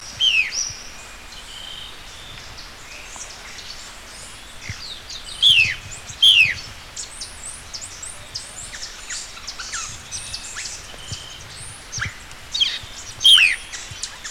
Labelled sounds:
Violaceous Jay (Cyanocorax violaceus)